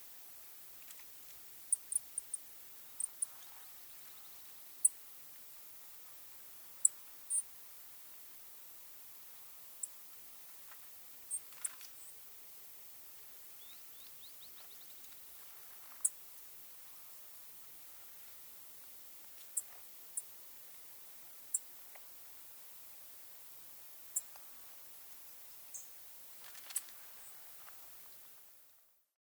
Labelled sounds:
Black-chinned Sparrow (Spizella atrogularis)
- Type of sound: call